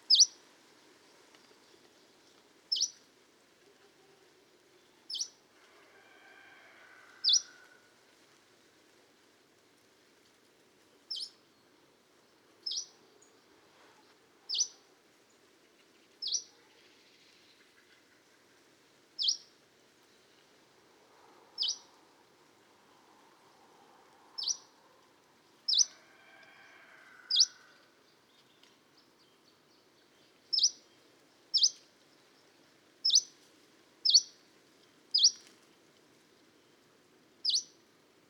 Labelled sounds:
Canary Islands Chiffchaff (Phylloscopus canariensis)
- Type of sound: call